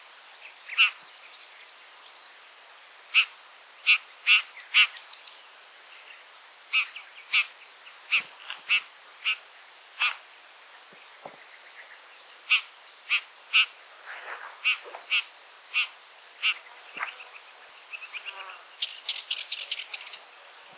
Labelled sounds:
Red-backed Shrike (Lanius collurio)
- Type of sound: call, flight call
- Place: Aumelas, Hérault, Occitanie, France
- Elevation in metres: 200
- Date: 2017-06-10 09:00